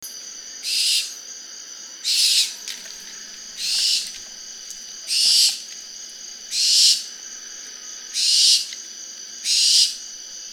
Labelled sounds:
American Barn Owl (Tyto furcata)
- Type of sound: song
- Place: Área urbana - Itapebi, Bahia, Brazil
- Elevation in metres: 190
- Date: 2018-08-06 19:30